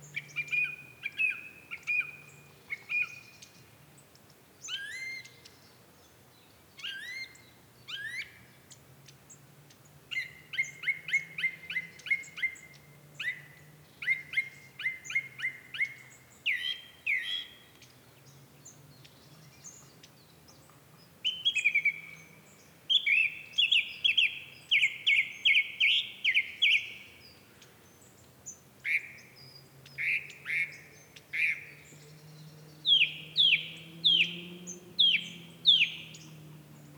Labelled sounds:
Song Thrush (Turdus philomelos)
- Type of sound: song